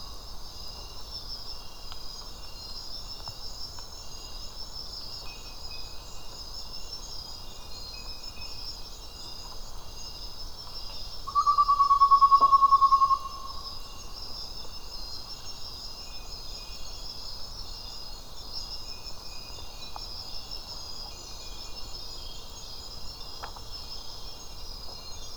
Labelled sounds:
Amazonian Pygmy Owl (Glaucidium hardyi)
- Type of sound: song